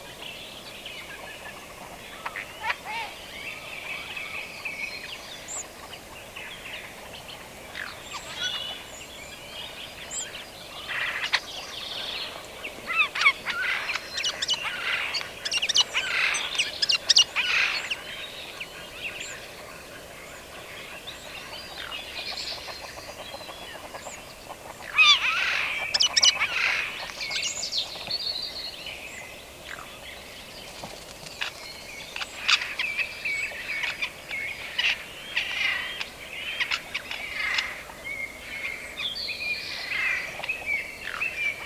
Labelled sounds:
Eurasian Jay (Garrulus glandarius)
- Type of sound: song